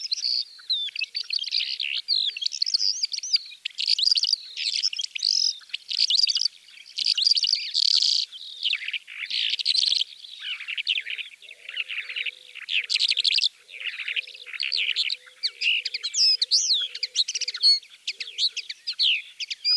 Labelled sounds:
Calandra Lark (Melanocorypha calandra)
- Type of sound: song